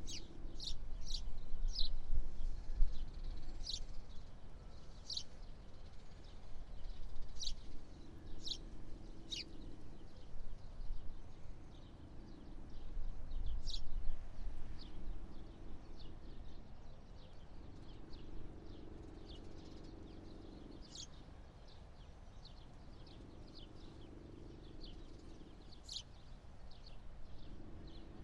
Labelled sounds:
House Sparrow (Passer domesticus)
- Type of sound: call